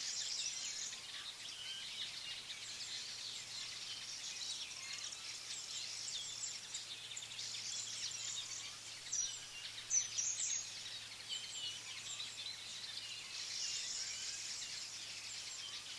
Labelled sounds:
Short-toed Treecreeper (Certhia brachydactyla)